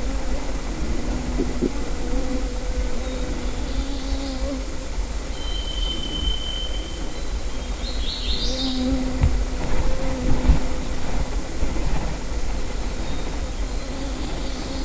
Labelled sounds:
Hooded Warbler (Setophaga citrina)
- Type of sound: song